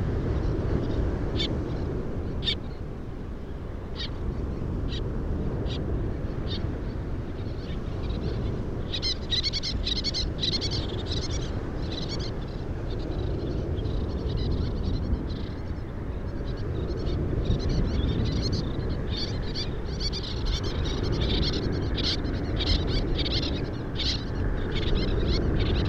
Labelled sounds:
Little Tern (Sternula albifrons)
- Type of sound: call